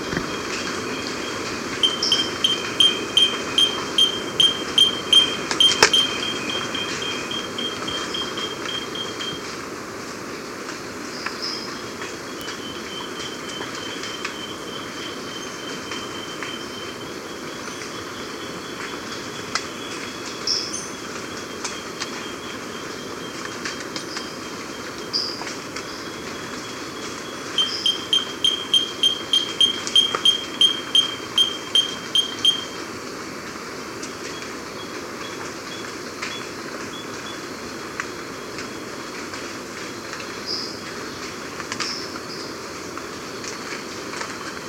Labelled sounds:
Rufescent Screech Owl (Megascops ingens)
- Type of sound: song